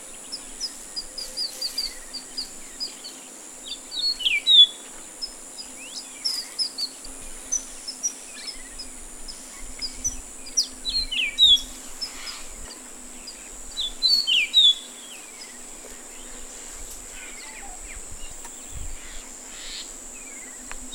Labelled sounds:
Slender-billed Babbler (Argya longirostris)
- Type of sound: song
- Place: Kaziranga National Park (watch tower), Golaghat, Assam, India
- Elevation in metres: 70
- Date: 0207-03-08 08:30